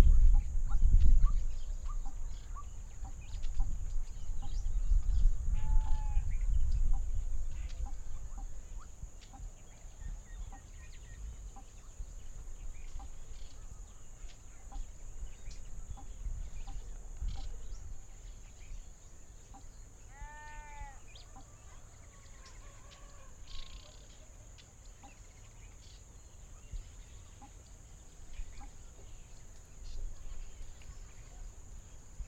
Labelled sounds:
Black Bittern (Ixobrychus flavicollis)
- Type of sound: call